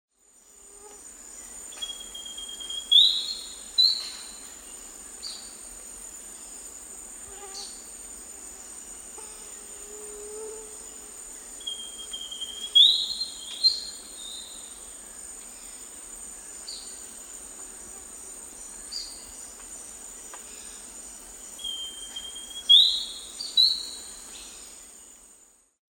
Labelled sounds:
Northern Schiffornis (Schiffornis veraepacis)
- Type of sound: song
- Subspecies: rosenbergi
- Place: Esmeraldas: Playa de Oro, village and vicinity, Río Santiago, Ecuador
- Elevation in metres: 130
- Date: 1997-06-08